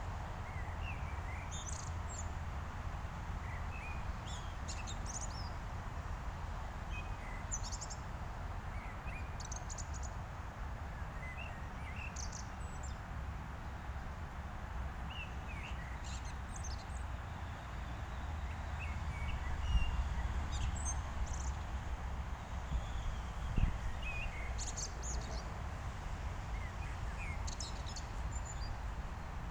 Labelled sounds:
Common Blackbird (Turdus merula)
- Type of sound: song